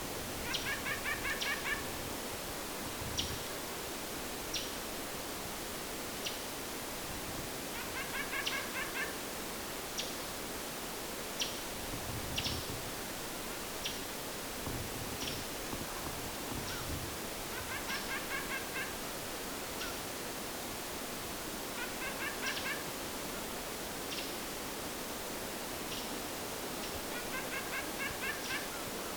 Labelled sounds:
Shelley's Greenbul (Arizelocichla masukuensis)
- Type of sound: call
- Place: Dibililo camp, Mafwemiro forest, Mpwapwa, Dodoma Region, Tanzania
- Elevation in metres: 1972
- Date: 2019-06-10 17:54